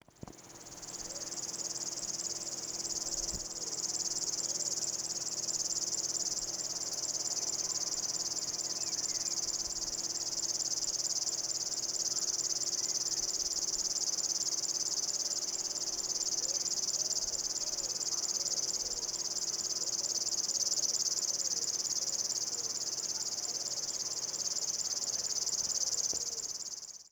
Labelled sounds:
River Warbler (Locustella fluviatilis)
- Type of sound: song
- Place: Ronneby Municipality, Blekinge County, Sweden
- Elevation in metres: 0
- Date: 2020-05-26 19:00